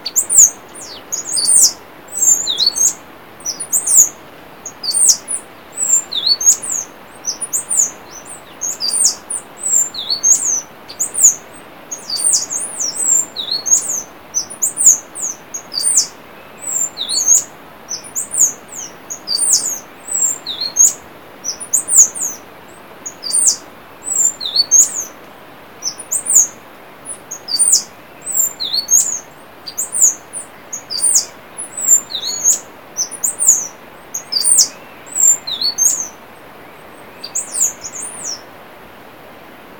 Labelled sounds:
Grey-browed Brushfinch (Arremon assimilis)
- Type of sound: song